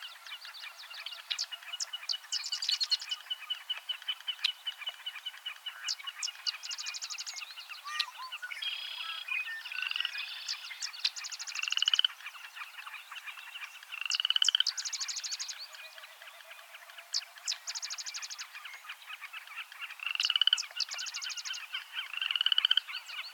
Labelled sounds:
Sedge Wren (Cistothorus stellaris)
- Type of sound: song
- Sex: male
- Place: Horse Creek Road Marshes, Alberta, Canada
- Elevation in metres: 1300
- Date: 2016-06-05 05:49